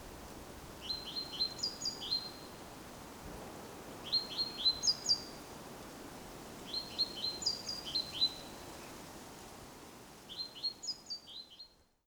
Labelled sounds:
Great Tit (Parus major)
- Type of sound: song